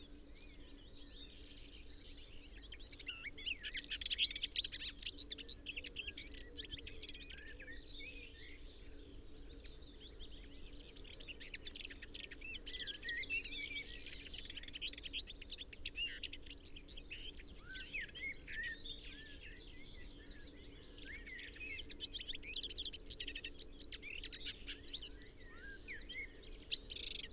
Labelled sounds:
Lesser Whitethroat (Curruca curruca)
- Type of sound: song
- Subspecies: curruca
- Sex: male
- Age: adult
- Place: Ryedale District (near Helperthorpe), North Yorkshire, England, United Kingdom
- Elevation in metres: 80
- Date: 2020-05-02 06:31